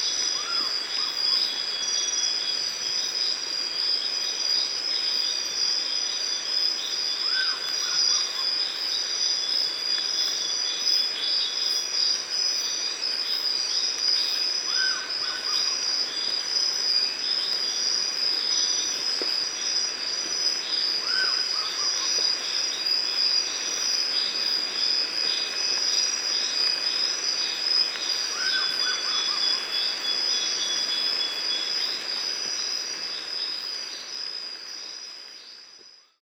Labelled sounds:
Moluccan Owlet-nightjar (Aegotheles crinifrons)
- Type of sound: song